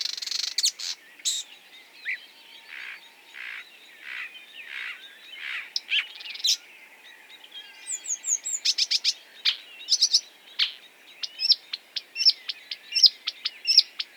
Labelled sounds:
Marsh Warbler (Acrocephalus palustris)
- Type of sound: song